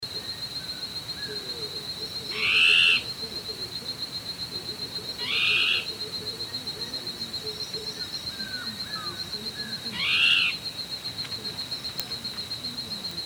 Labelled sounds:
Slaty-backed Nightingale-Thrush (Catharus fuscater)
- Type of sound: call
- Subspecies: fuscater
- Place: Azuay: upper Yunguilla Valley, Ecuador
- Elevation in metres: 1650
- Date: 1998-11-17 06:15